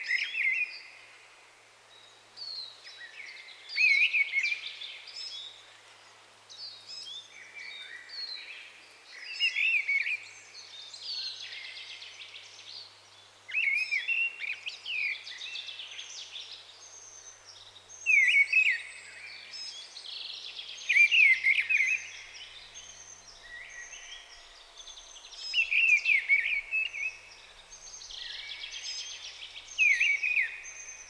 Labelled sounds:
Mistle Thrush (Turdus viscivorus)
- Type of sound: song